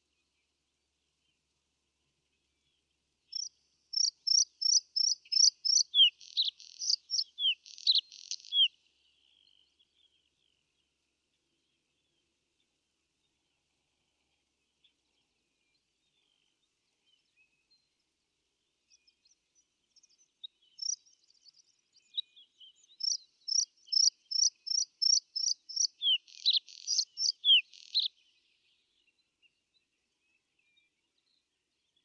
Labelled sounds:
Bluethroat (Luscinia svecica)